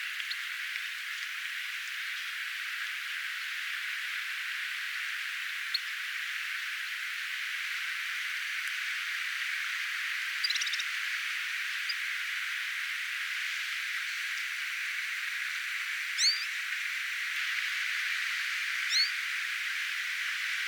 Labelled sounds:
Atlantic Canary (Serinus canaria)
- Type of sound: call